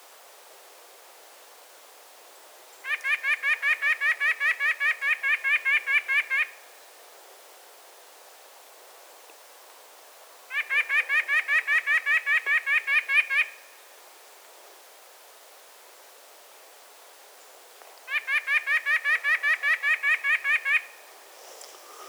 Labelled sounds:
White-breasted Nuthatch (Sitta carolinensis)
- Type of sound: song